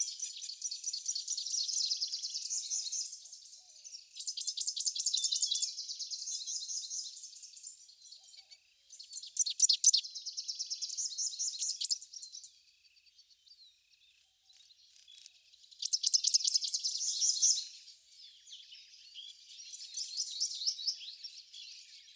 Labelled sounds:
Rufous-capped Warbler (Basileuterus rufifrons)
- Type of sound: song